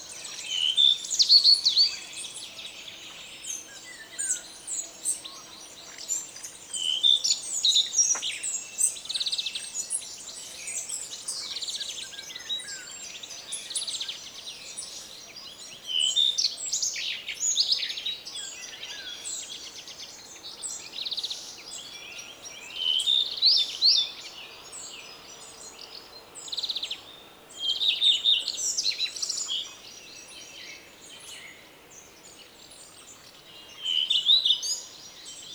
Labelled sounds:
Common Redstart (Phoenicurus phoenicurus)
- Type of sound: song
- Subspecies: phoenicurus
- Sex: male
- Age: adult
- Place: Tiszacsege, Balmazújváros District, Hajdú-Bihar, Hungary
- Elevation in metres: 90
- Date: 2012-05-12 05:45
- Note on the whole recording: Not modified, In the gardens of cottages along the river Tisza. Imitating Short-toed Treecreeper